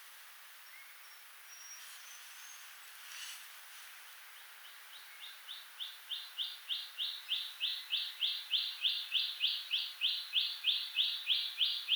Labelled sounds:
Little Spiderhunter (Arachnothera longirostra)